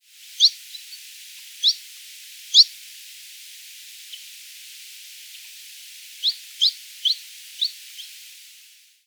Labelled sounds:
Red-billed Firefinch (Lagonosticta senegala)
- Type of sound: call
- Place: Bothaville, Lejweleputswa, Free State, South Africa
- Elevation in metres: 1300
- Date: 2019-06-04 10:30
- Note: Drinking at running water